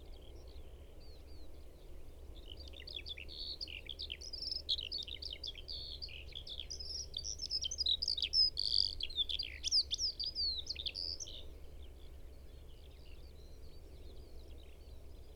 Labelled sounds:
Eurasian Skylark (Alauda arvensis)